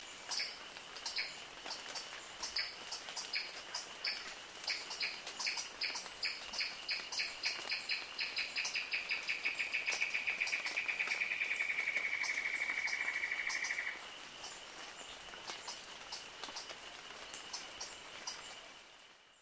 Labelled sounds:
Blue Malkoha (Ceuthmochares aereus)
- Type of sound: song
- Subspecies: flavirostris
- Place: Parc National d'Azagny, Ivory Coast
- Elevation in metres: 10
- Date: 2017-07-08 09:30